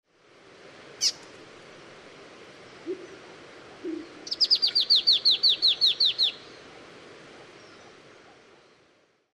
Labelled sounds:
Polynesian Triller (Lalage maculosa)
- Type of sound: call, song
- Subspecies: pumila
- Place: FEA Tower Trail, Colo y Suva, Viti Levu, Fiji
- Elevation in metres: 280
- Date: 2012-06-23 12:25